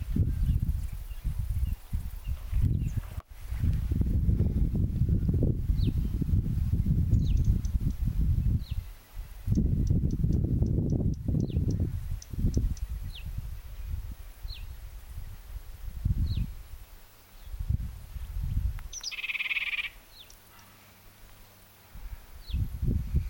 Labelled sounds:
Ashy Tit (Melaniparus cinerascens)
- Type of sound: call